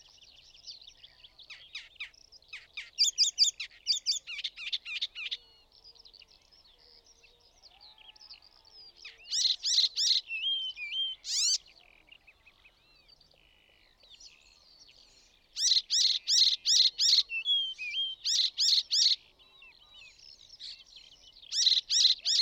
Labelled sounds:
Icterine Warbler (Hippolais icterina)
- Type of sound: song